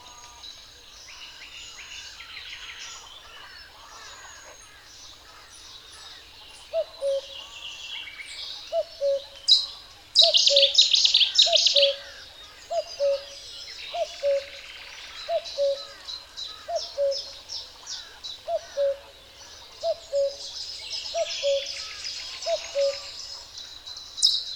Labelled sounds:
Common Cuckoo (Cuculus canorus)
- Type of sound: song